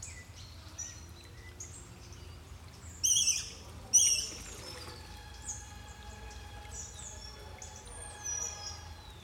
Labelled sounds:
Water Rail (Rallus aquaticus)
- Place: Saint-Savinien, Charente-Maritime, Nouvelle-Aquitaine, France
- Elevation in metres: 10
- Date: 2021-01-17